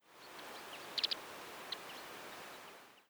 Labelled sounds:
Lapland Longspur (Calcarius lapponicus)
- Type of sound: flight call
- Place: Kalana, Hiiumaa vald, Hiiu maakond, Estonia
- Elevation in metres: 0
- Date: 2022-05-06 07:00